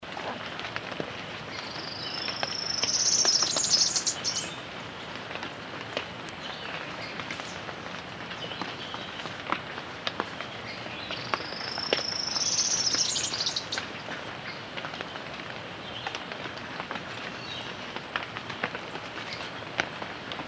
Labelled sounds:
Three-striped Warbler (Basileuterus tristriatus)
- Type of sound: song
- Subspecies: baezae
- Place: Napo: 3.5 km SE Cosanga, Ecuador
- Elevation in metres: 2100
- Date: 1997-03-12 06:10